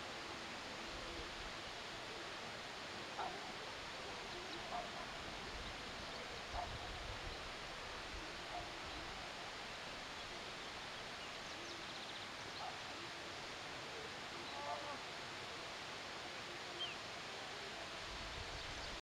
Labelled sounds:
Little Ringed Plover (Charadrius dubius)
- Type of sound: call